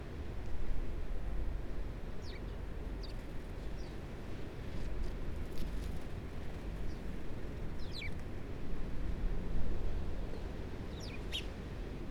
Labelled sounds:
House Sparrow (Passer domesticus)
- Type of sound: call
- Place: Beadnell, Northumberland, England, United Kingdom
- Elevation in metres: 0
- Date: 2015-11-10 08:26